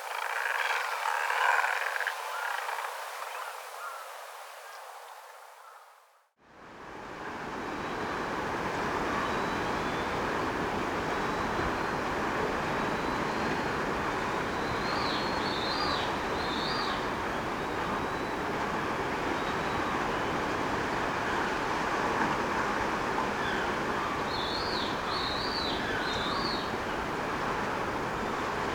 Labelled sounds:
Razorbill (Alca torda)